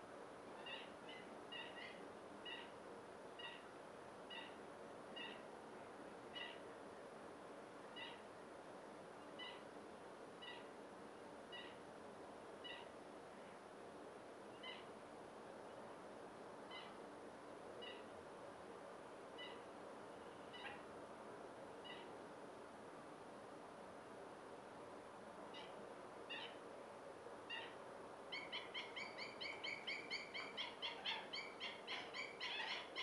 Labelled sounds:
Black-winged Stilt (Himantopus himantopus)
- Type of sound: song